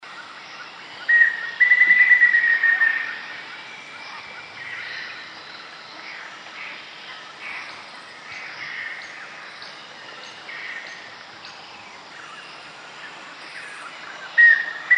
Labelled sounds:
Black-faced Antthrush (Formicarius analis)
- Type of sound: song
- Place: Rio Chandless, Parque Estadual Chandless, Manoel Urbano, Acre, Brazil
- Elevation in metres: 190
- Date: 2008-02-19 9:30